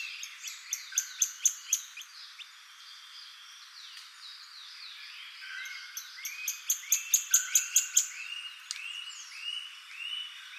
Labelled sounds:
Ochre-breasted Foliage-gleaner (Anabacerthia lichtensteini)
- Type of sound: song